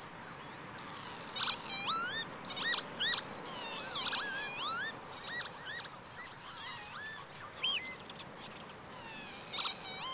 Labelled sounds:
Northern Lapwing (Vanellus vanellus)
- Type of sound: nocturnal flight call